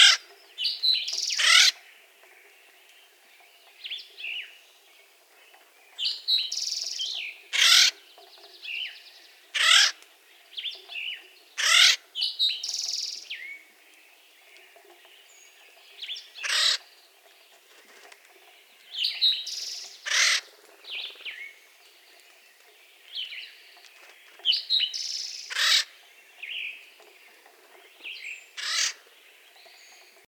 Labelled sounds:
Acorn Woodpecker (Melanerpes formicivorus)
- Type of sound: call